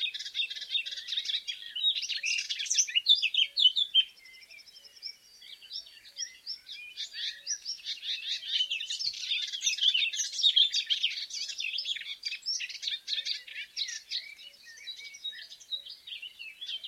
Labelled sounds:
Melodious Warbler (Hippolais polyglotta)
- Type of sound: song